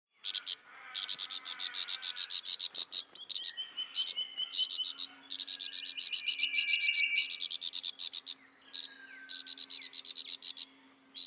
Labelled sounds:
White-browed Scrubwren (Sericornis frontalis)
- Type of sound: call
- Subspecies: frontalis
- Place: Goldie, Macedon Ranges Shire, Victoria, Australia
- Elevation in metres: 550
- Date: 2020-09-10 09:00